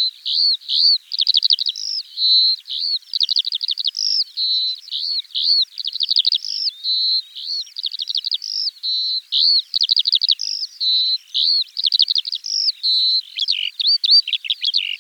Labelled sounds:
Eurasian Skylark (Alauda arvensis)
- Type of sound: song